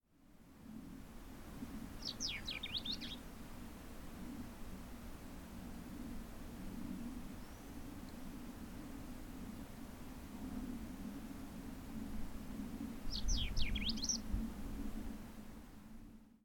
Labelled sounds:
Pied Wheatear (Oenanthe pleschanka)
- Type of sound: song
- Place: Cape Kaliakra, Bulgaria
- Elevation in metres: 20
- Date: 2017-06-13 10:00